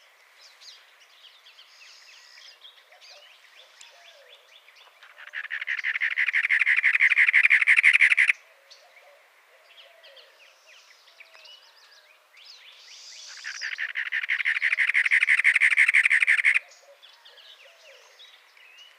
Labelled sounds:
Cactus Wren (Campylorhynchus brunneicapillus)
- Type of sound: song